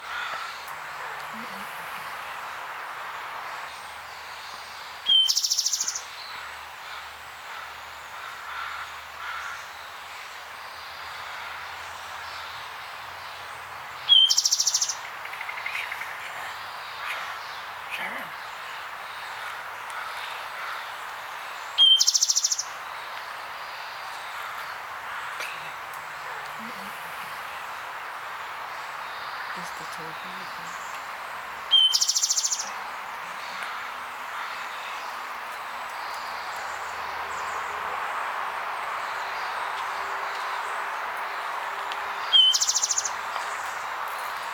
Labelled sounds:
Spotted Towhee (Pipilo maculatus)
- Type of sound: call
- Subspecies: oregonus
- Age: adult
- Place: Vancouver Island (near Victoria), Capital, British Columbia, Canada
- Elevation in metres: 10
- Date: 2021-07-03 18:30
- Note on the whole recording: Natural calls from single individual in dense bushes